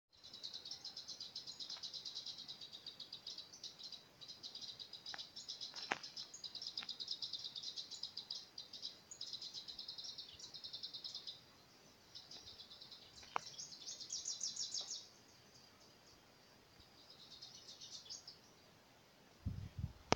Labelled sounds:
Rufous-capped Warbler (Basileuterus rufifrons)
- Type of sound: song
- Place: Xalapa Enríquez, Xalapa, Veracruz, Mexico
- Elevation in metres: 1300
- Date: 2017-01-11 10:30